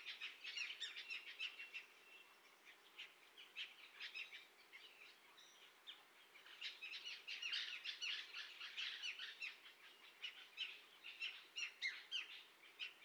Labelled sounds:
Masked Laughingthrush (Pterorhinus perspicillatus)
- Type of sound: call